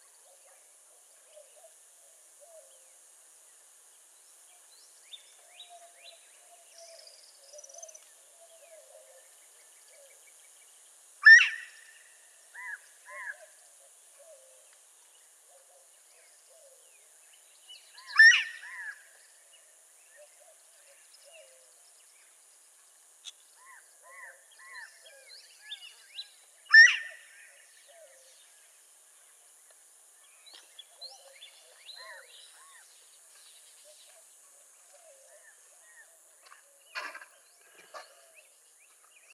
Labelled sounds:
Elegant Quail (Callipepla douglasii)
- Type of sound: song